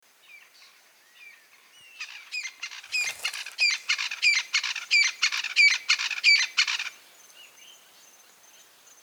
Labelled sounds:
Crested Francolin (Ortygornis sephaena)
- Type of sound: song
- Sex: female, male
- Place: Kruger Park (near Sabie Park), Ehlanzeni, Mpumalanga, South Africa
- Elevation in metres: 300
- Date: 2018-07-26 17:37
- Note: As I understand it, this is a bout of antiphonal singing, involving two birds. We [=Jesse Hartig, Ted Floyd] heard this song (these songs?) throughout the day, especially in the early morning and late afternoon